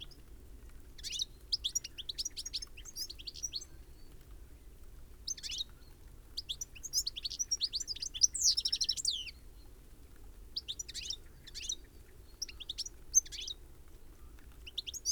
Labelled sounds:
European Goldfinch (Carduelis carduelis)
- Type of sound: song